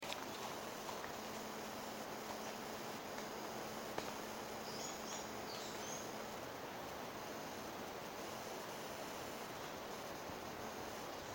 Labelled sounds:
Crested Ant Tanager (Habia cristata)
- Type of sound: call, song
- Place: Chaparral, Tolima, Colombia
- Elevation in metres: 1930
- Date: 2019-05-04 11:30